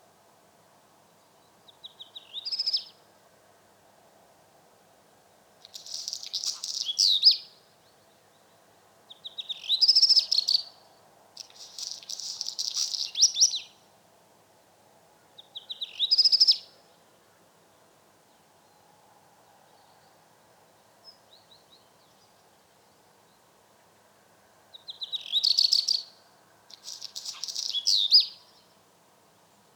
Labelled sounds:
Black Redstart (Phoenicurus ochruros)
- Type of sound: song